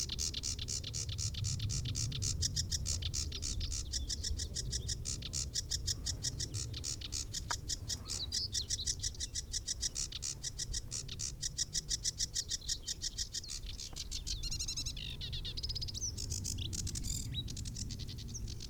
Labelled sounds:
Sedge Warbler (Acrocephalus schoenobaenus)
- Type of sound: call
- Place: Great Britain, Norfolk, England, United Kingdom
- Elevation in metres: 0
- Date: 2022-05-03 10:00